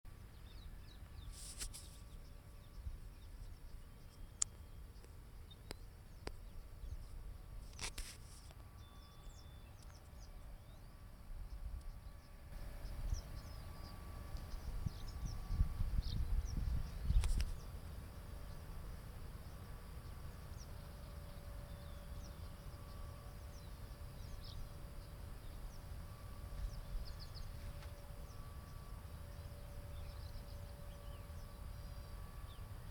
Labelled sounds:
Ashy-crowned Sparrow-Lark (Eremopterix griseus)
- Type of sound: flight call, song
- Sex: male
- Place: BTPS Tapti River, India
- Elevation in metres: 190
- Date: 2017-11-08